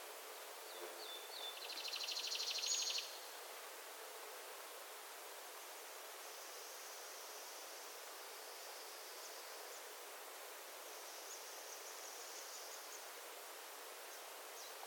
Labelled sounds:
Cinnamon Bracken Warbler (Bradypterus cinnamomeus)
- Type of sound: song